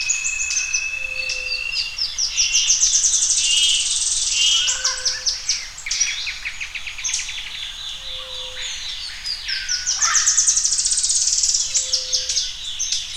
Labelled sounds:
Ash-winged Antwren (Euchrepomis spodioptila)
- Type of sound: song
- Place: Lower Rio Caura area, Bolivar, Venezuela
- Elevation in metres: 50
- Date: 1997-03-27 08:00
- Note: ID certainty 100%. (Archiv. tape 55 side B track 29 seq. A)